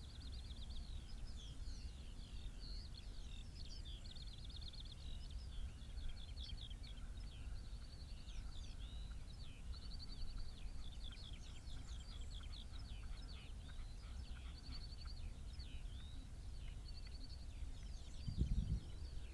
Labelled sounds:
Red-legged Partridge (Alectoris rufa)
- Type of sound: call